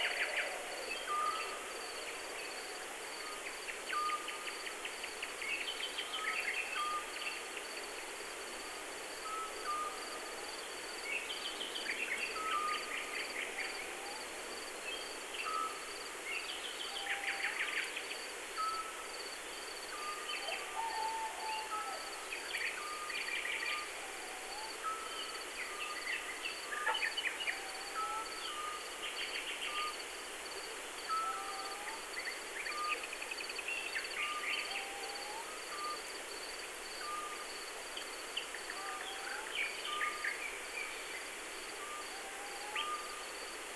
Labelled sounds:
Eurasian Scops Owl (Otus scops)